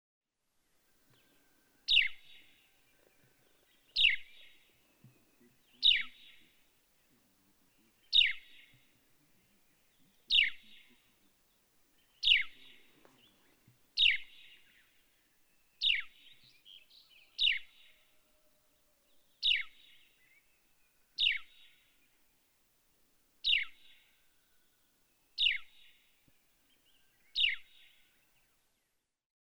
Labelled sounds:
Great Sparrow (Passer motitensis)